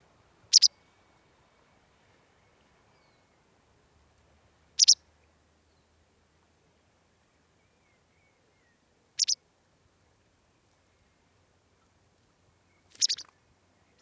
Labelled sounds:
White Wagtail (Motacilla alba)
- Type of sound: call
- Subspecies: yarrellii
- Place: Kielder, Northumberland, England, United Kingdom
- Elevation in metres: 240
- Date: 1993-03-27 07:00